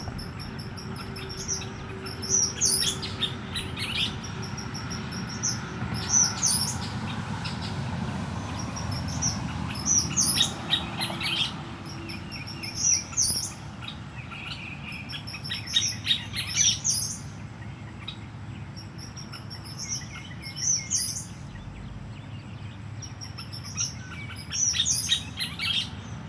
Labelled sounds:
Scissor-tailed Flycatcher (Tyrannus forficatus)
- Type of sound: Dawn song., call
- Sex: male
- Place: 10 (near Bossier City), Bossier Parish, Louisiana, United States
- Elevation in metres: 50
- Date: 2015-06-01 05:26
- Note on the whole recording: Fol XC323754 Same bird and E Kingbird perched giving dawn song. Another distant Scissor-tailed Fly and E Kingbird also giving dawn song in background. Loud Northern Mockingbird in foreground